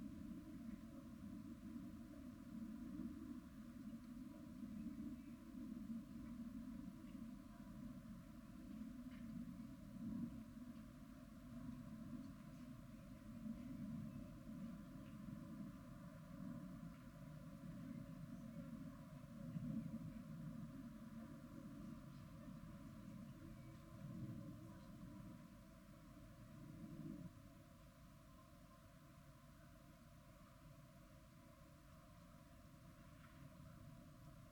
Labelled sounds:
Common Blackbird (Turdus merula)